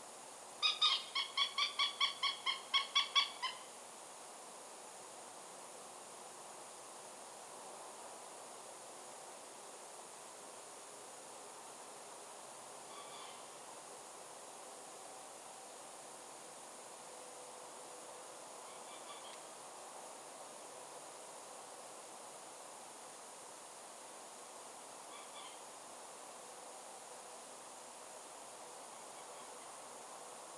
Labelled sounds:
Common Moorhen (Gallinula chloropus)
- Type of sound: flight call